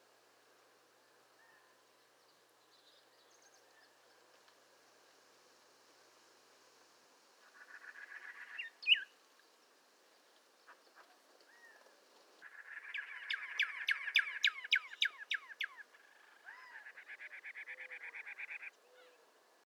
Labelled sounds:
Pyrrhuloxia (Cardinalis sinuatus)
- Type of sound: song